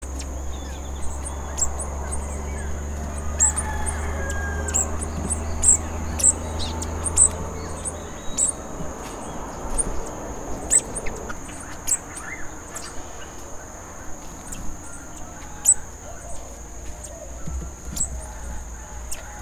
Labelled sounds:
Bananaquit (Coereba flaveola)
- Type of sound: call
- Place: Jesús, Atenas, Provincia de Alajuela, Costa Rica
- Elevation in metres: 850
- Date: 2017-01-24 09:00